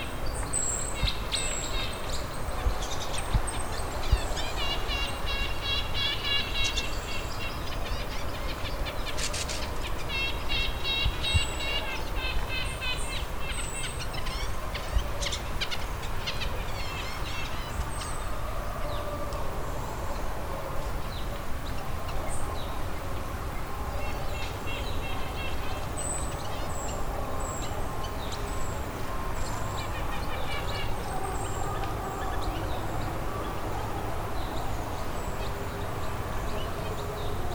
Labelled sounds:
Red-breasted Nuthatch (Sitta canadensis)
- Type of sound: RBNU scraping calls included. Recorded on a Marantz PMD661 recorder using a Sennheiser ME66 microphone. playback-used:no